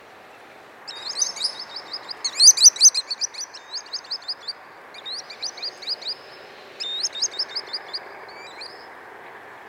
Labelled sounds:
Green Sandpiper (Tringa ochropus)
- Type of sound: alarm call, flight call
- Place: Palaiseau, Essonne, Île-de-France, France
- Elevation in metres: 150
- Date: 2020-12-08 09:00